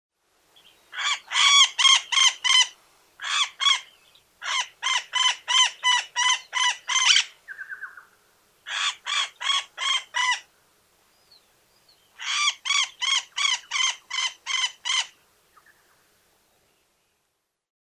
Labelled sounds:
Austral Parakeet (Enicognathus ferrugineus)
- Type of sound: call
- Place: Parque Nacional Lanin (Lago Quillen)_Neuquen, Argentina
- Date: 2004-02-01